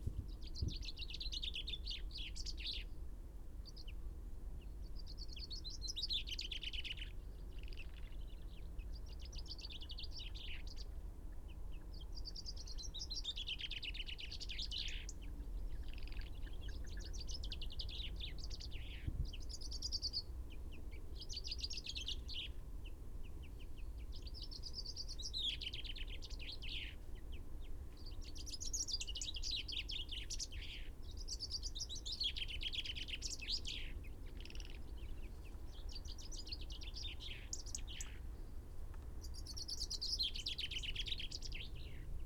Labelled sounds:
Common Chaffinch (Fringilla coelebs)